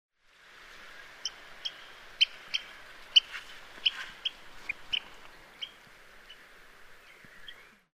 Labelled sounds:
White-fronted Plover (Charadrius marginatus)
- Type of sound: call
- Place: Ampitsopitsoka, Mahajanga, Madagascar
- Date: 2012-10-12 12:00